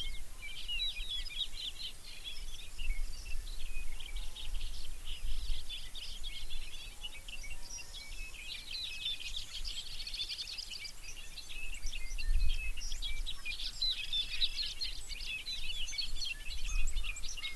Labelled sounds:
Bobolink (Dolichonyx oryzivorus)
- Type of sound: song